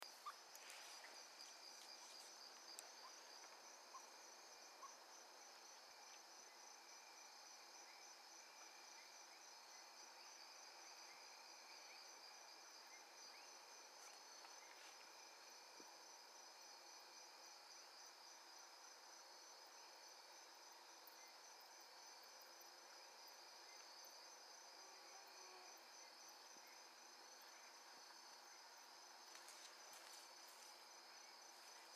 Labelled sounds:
Pauraque (Nyctidromus albicollis)
- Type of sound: call
- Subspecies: yucatanensis
- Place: Rio La Tovara, Matanchén, San Blas, Nayarit, Mexico
- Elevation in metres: 10
- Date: 2019-04-27 19:48
- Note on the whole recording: widely spaced soft pup calls of foraging birds as they returned to or perched on cane stalk (bent over) vantage points; loudest after 0:39